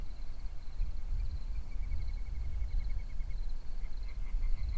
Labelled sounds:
Little Grebe (Tachybaptus ruficollis)
- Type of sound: call
- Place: Saint-Quentin-en-Tourmont, Somme, Hauts-de-France, France
- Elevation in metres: 10
- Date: 2021-06-06 00:29
- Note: No idea of the function of this call